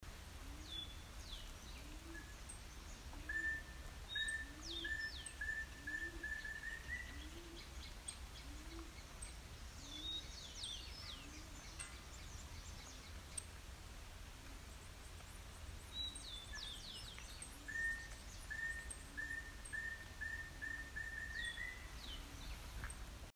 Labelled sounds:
Chestnut-naped Antpitta (Grallaria nuchalis)
- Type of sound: song
- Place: Jardín, Antioquia, Colombia
- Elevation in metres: 2900
- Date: 2017-07-22 07:00